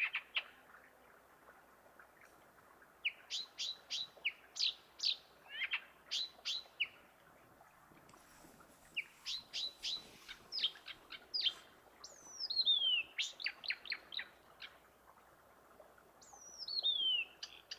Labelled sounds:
Blyth's Reed Warbler (Acrocephalus dumetorum)
- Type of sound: song